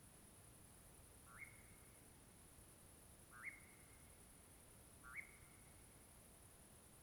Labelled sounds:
European Nightjar (Caprimulgus europaeus)
- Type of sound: call, flight call
- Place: Gmina Milicz, milicki, Województwo dolnośląskie, Poland
- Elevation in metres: 120
- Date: 2018-07-24 22:12
- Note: Nocturnal recording. Pine forest complex close to big fish complex